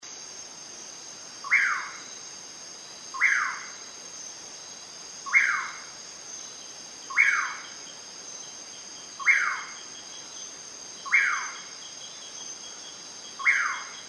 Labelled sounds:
Pauraque (Nyctidromus albicollis)
- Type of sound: song
- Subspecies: albicollis
- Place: Hacienda La Clementina, Los Ríos, Ecuador
- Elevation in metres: 60
- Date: 2011-07-05 05:30